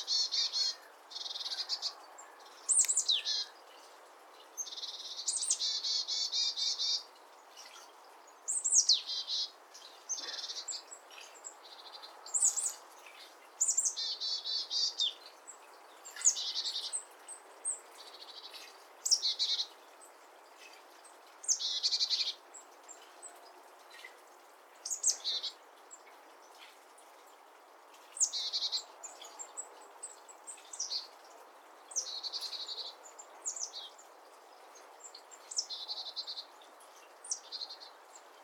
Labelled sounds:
Marsh Tit (Poecile palustris)
- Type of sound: call